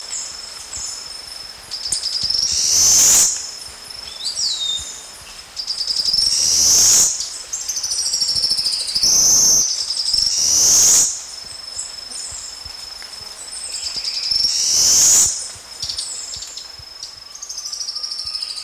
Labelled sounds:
Roraiman Warbler (Myiothlypis roraimae)
- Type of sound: song
- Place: Upper escalera, Bolivar, Venezuela
- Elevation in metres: 1000
- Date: 1994-07-05 08:15
- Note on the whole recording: ID certainty 100%. (Archiv. tape 11 side B track 19 seq. A)